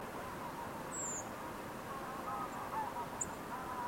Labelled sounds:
Redwing (Turdus iliacus)
- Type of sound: call, nocturnal flight call
- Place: Driel, Overbetuwe, Gelderland, Netherlands
- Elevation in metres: 10
- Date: 2018-10-07 23:30